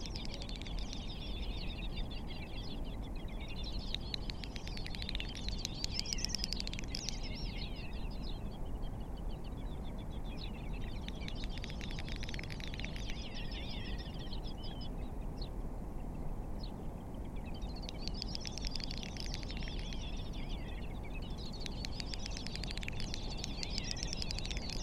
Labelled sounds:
Great Snipe (Gallinago media)